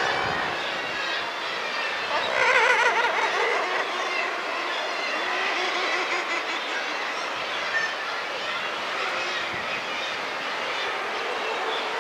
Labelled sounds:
Thick-billed Murre (Uria lomvia)